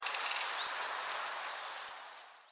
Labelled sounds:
Lesser Spotted Woodpecker (Dryobates minor)
- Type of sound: drumming
- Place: Pinhal da Gelfa (near Vila Praia de Âncora), Caminha, Viana do Castelo, Portugal
- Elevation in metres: 10
- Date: 2022-12-03 10:00